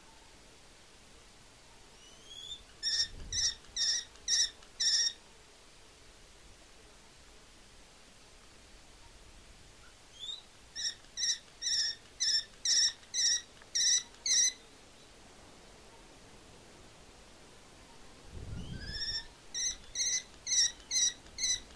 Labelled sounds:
Common Kestrel (Falco tinnunculus)
- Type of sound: call